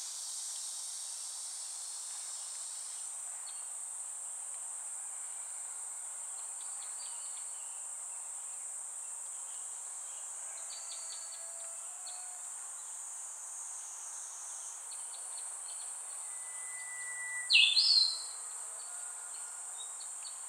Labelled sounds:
Brown-flanked Bush Warbler (Horornis fortipes)
- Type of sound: song